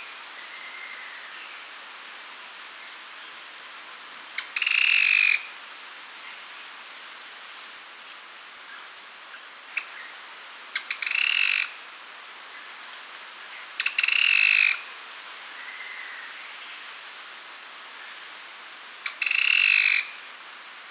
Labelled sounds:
Snethlage's Tody-Tyrant (Hemitriccus minor)